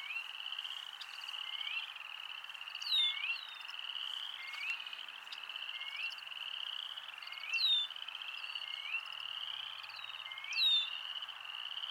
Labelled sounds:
Sora (Porzana carolina)
- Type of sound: song